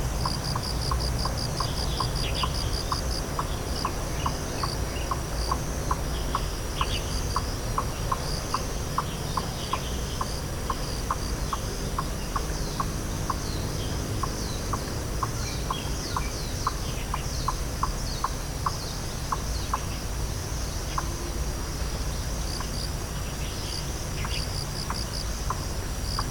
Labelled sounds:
White-breasted Waterhen (Amaurornis phoenicurus)
- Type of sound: call